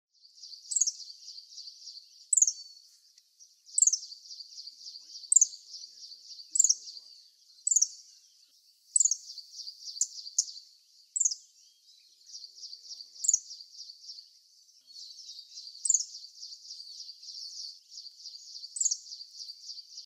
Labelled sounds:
Pale-billed Flowerpecker (Dicaeum erythrorhynchos)
- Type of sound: song
- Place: Bokkapuram area, The Nilgiris County, Tamil Nadu, India
- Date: 2017-04-18 6:30